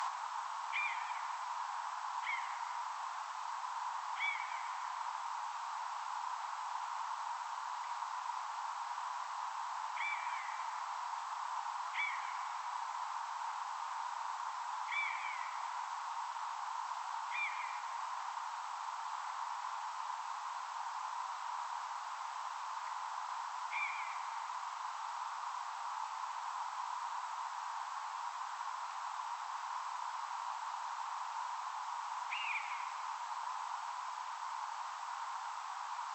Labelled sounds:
Eurasian Jay (Garrulus glandarius)
- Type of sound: call
- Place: Augsburg, Haunstetten-Ost, Siebentischwald, Germany
- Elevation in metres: 500
- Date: 2015-12-31 10:00
- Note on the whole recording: "buzzard call & Rätschen" - in mixed forest -- sound was trapped